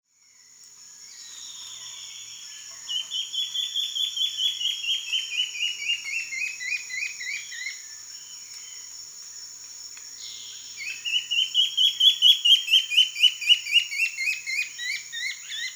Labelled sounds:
Lesser Woodcreeper (Xiphorhynchus fuscus)
- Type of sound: song
- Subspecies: tenuirostris
- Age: adult
- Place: Uruçuca, Uruçuca, Bahia, Brazil
- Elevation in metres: 150
- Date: 2021-01-22 08:00